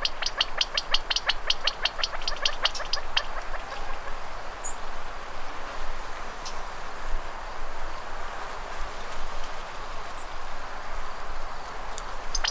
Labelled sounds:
California Quail (Callipepla californica)